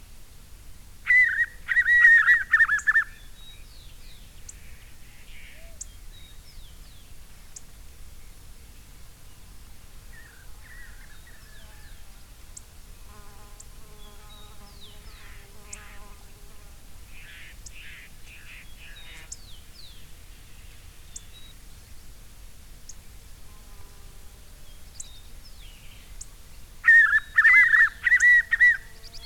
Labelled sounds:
Caatinga Puffbird (Nystalus maculatus)
- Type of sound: song